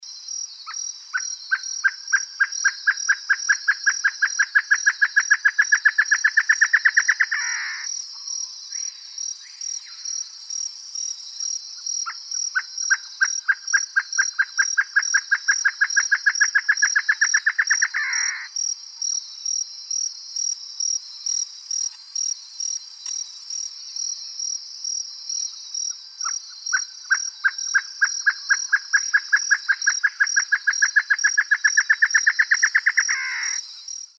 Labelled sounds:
Great Antshrike (Taraba major)
- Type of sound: song
- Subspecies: major
- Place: Vila Bela da Santíssima Trindade, MG. Fazenda Boa Esperança, Brazil
- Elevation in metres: 200
- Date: 2003-03-23 06:06